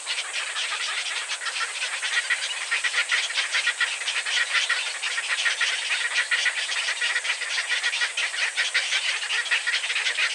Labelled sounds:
Black-headed Heron (Ardea melanocephala)